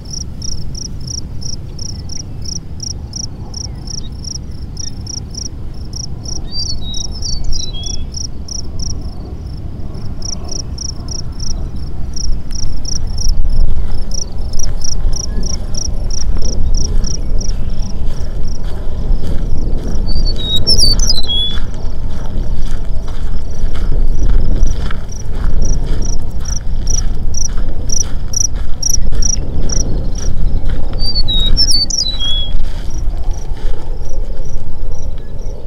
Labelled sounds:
Eastern Meadowlark (Sturnella magna)
- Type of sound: song